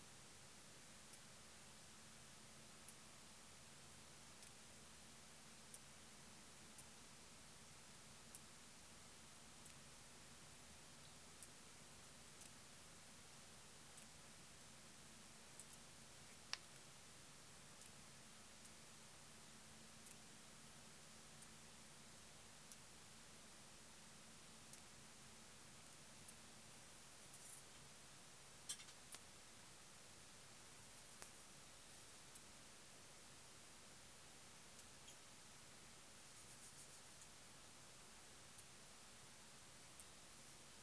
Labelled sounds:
Speckled Bush-cricket (Leptophyes punctatissima)
- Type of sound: calling song